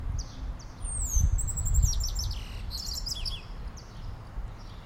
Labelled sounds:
Shiny Cowbird (Molothrus bonariensis)
- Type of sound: song
- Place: Reserva Ecológica Ciudad Universitaria - Costanera Norte, Argentina
- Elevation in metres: 10
- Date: 2017-11-01 07:16